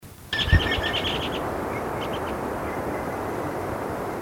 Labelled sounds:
Andean Parakeet (Bolborhynchus orbygnesius)
- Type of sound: flight call
- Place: Apurímac: 7 km SW Cotaruse, Peru
- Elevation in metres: 3650
- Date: 1987-03-15
- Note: One of the birds collected (ZMUC 103834). Tape ref. IIB 467